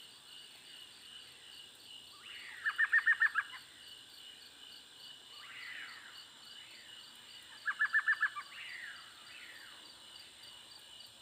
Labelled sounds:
Elf Owl (Micrathene whitneyi)
- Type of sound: song